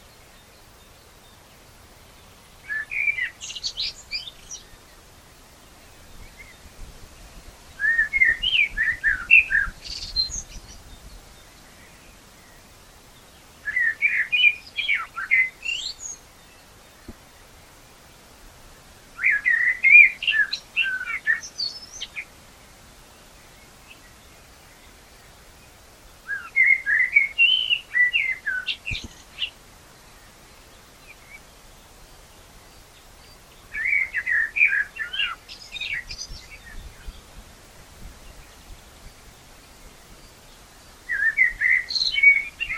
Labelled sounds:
Common Blackbird (Turdus merula)
- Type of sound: song